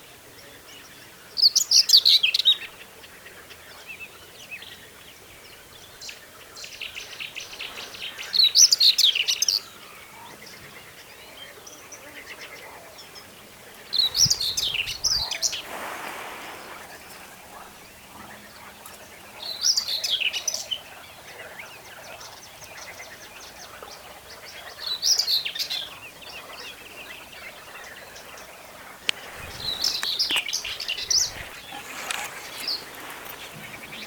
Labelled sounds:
Common Whitethroat (Curruca communis)
- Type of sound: song